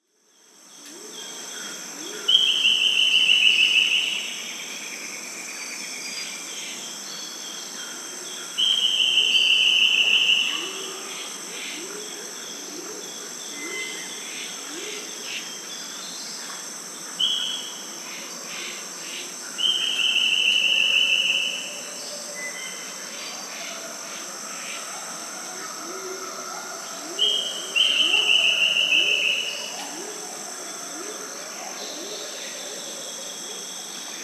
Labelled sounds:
White-throated Treecreeper (Cormobates leucophaea)
- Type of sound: song
- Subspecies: minor
- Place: Tully Falls National Park, Queensland, Australia
- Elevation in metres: 850
- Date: 2017-01-23 08:30